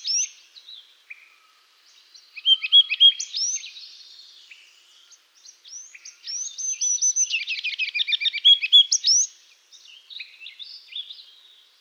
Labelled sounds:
Ruby-crowned Kinglet (Corthylio calendula)
- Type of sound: song